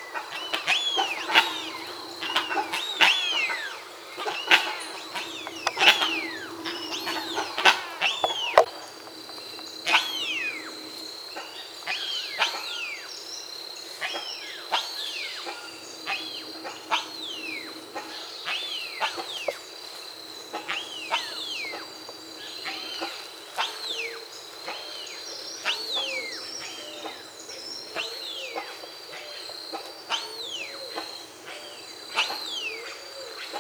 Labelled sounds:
Red-billed Curassow (Crax blumenbachii)
- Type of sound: song